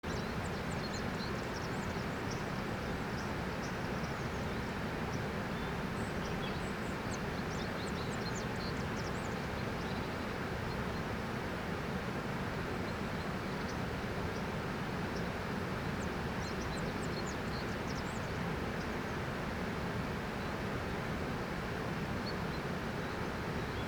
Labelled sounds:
White-throated Dipper (Cinclus cinclus)
- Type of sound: call
- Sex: male
- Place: Lerik, Lerik, Ardabil Province, Azerbaijan
- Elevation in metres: 1300
- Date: 2019-04-01 08:00